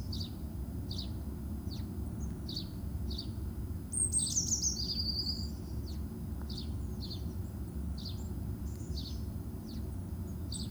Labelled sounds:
House Sparrow (Passer domesticus)
- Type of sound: call
- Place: Landerneau, Finistère, Bretagne, France
- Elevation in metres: 70
- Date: 2024-03-02 08:00